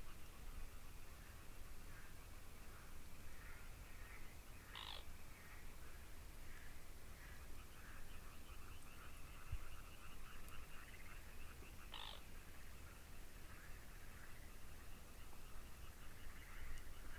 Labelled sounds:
Baillon's Crake (Zapornia pusilla)
- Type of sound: call